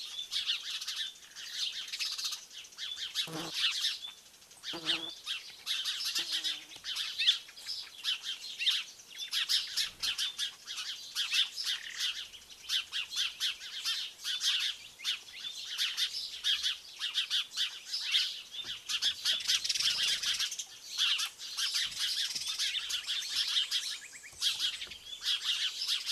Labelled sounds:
House Sparrow (Passer domesticus)